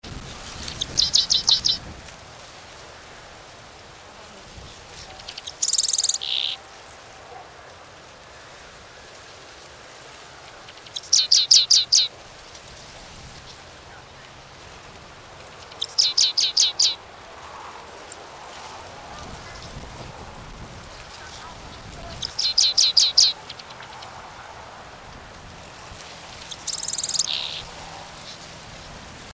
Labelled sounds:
Grass Wren (Cistothorus platensis)
- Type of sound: song
- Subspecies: lucidus
- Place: Cartago, Costa Rica
- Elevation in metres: 1500
- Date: 2012-07-08
- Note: In an area of grasses at the edge of Cartago